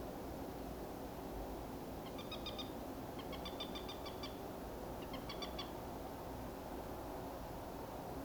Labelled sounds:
Common Moorhen (Gallinula chloropus)
- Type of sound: nocturnal flight call
- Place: Great Britain (near Ashton-in-Makerfield), Greater Manchester, England, United Kingdom
- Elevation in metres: 50
- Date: 2021-05-20 03:06
- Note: recorded on unattended Olympus LS-P4 in suburban garden